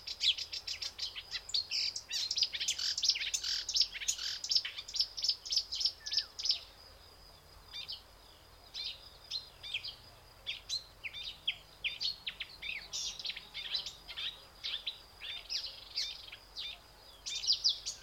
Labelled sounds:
Marsh Warbler (Acrocephalus palustris)
- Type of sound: song